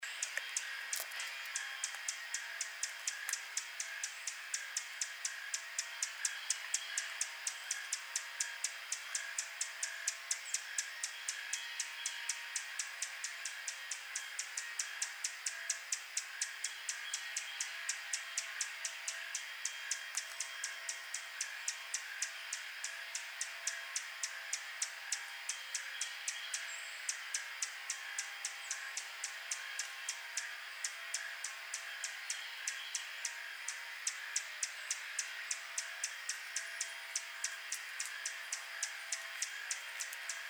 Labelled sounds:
Buff-bellied Hummingbird (Amazilia yucatanensis)
- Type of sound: call
- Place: Saint Gabriel, Iberville Par., LA, United States
- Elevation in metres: 10
- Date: 2015-03-14 18:30